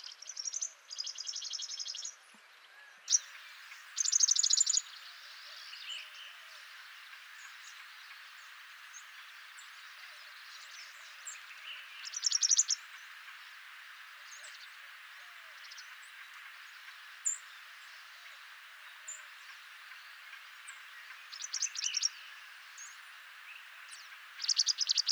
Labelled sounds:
Chipping Sparrow (Spizella passerina)
- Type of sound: subsong